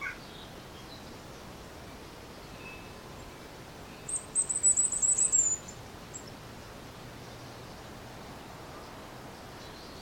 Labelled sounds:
Goldcrest (Regulus regulus)
- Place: Wimborne Dorset, United Kingdom
- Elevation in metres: 20
- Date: 2021-09-05 05:00
- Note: Can anyone confirm that this is a Goldcrest please as a bit unsure though i think it is it was part of the early morning bird song